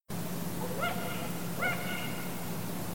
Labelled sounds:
Eurasian Eagle-Owl (Bubo bubo)
- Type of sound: call, flight call
- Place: Gmina Maszewo (near Rożnowo Nowogardzkie), Powiat goleniowski, Zachodniopomorskie, Poland
- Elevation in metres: 50
- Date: 2022-02-23 23:00